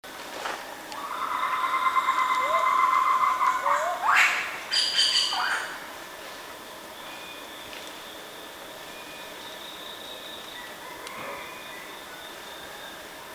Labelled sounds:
Asian Barred Owlet (Glaucidium cuculoides)
- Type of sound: call
- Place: Nameri Eco Camp, Assam, India
- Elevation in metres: 90
- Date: 2017-02-26 05:45
- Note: At least two birds present